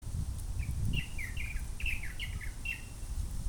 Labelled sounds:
Light-vented Bulbul (Pycnonotus sinensis)
- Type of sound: call
- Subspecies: sinensis
- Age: adult
- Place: 国权北路国秀路 (near Shanghai), Shang Hai Shi, China
- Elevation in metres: 0
- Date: 2022-06-06 12:15